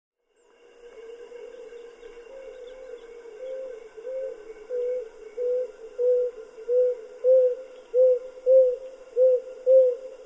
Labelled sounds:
Narina Trogon (Apaloderma narina)